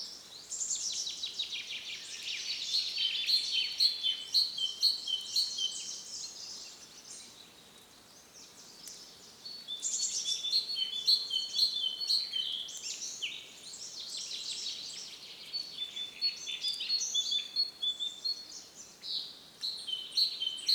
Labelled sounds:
Great Tit (Parus major)
- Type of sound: song